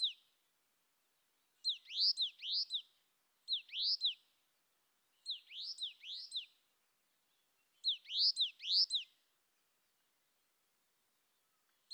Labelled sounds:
Yellow-bellied Tit (Pardaliparus venustulus)
- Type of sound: song